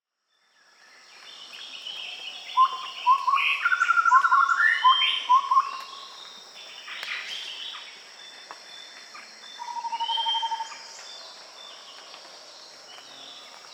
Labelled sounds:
Chestnut-rumped Babbler (Stachyris maculata)
- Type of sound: song
- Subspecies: maculata
- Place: Ulu Muda, Kedah (nr Earth Lodge), Malaysia
- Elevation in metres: 120
- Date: 2018-03-21 08:00